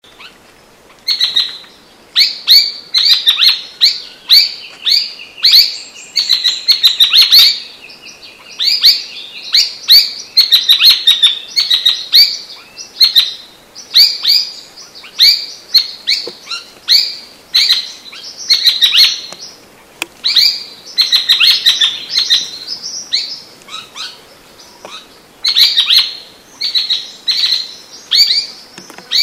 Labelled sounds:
Australian Logrunner (Orthonyx temminckii)
- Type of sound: song
- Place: Lamington National Park (near O'reilly), Queensland, Australia
- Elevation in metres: 900
- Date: 2014-10-12 08:30
- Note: Part three: Two pairs in a territorial dispute in a rainforest. They where moving around each other and displaying agressively